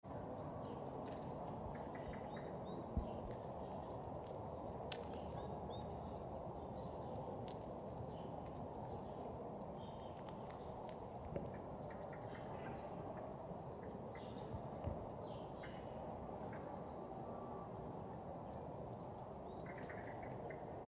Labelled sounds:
Goldcrest (Regulus regulus)
- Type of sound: call
- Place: Gmina Pszczyna (near Łąka), pszczyński, śląskie, Poland
- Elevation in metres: 280
- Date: 2016-10-07 10:00